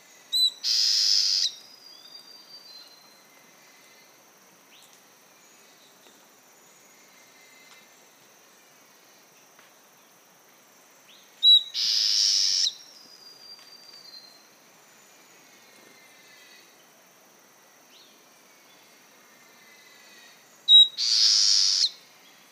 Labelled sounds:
Ochre-rumped Antbird (Drymophila ochropyga)
- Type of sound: song